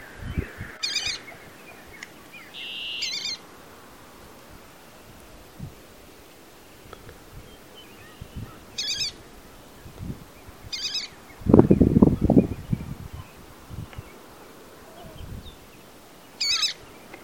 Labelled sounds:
Least Tern (Sternula antillarum)
- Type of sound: call, flight call, courtship calls
- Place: Charlestown Breachway, Charlestown, Washington County, Rhode Island, United States
- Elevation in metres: 0
- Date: 2015-05-09 16:00